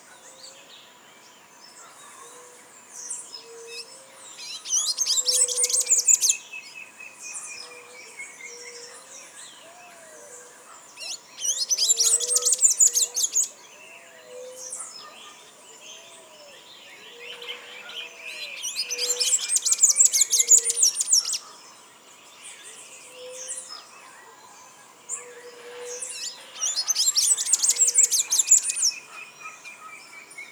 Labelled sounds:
Palm Tanager (Thraupis palmarum)
- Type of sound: song